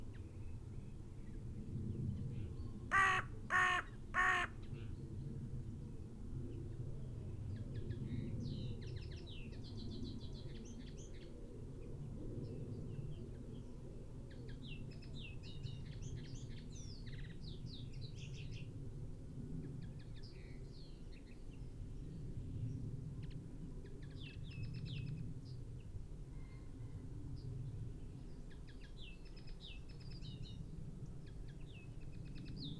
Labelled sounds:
Carrion Crow (Corvus corone)
- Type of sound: call
- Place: Ryedale District, (near West Lutton), North Yorkshire, England, United Kingdom
- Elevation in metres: 100
- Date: 2019-04-03 07:19